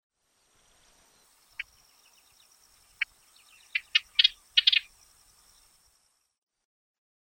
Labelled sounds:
Ticking Doradito (Pseudocolopteryx citreola)
- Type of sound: song
- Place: Estancia El Potrero (limite Norte), Gualeguaychu_Entre Rios, Argentina
- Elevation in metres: 45
- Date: 2008-11-25 11:00
- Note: Lopez-Lanus et al. (en prensa) La presencia de Pseudocolopteryx cf. citreola en el este del territorio argentino e identificacion de su voz por comparacion con la de otros doraditos